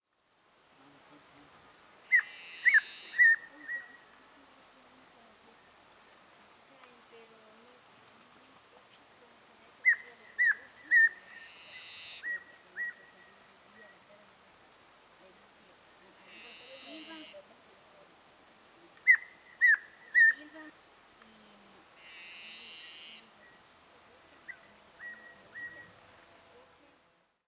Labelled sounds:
Tawny Antpitta (Grallaria quitensis)
- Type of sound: song
- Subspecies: quitensis
- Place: Distrito Metropolitano de Quito, Pichincha, Ecuador
- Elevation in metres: 4000
- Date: 2015-02-18 09:30
- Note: Sennheiser ME66 + K6 + FEL 3.5 MX + Sony PCM-M10; lo-cut filter (1000Hz, 6dB) and fade in/fade out with Audacity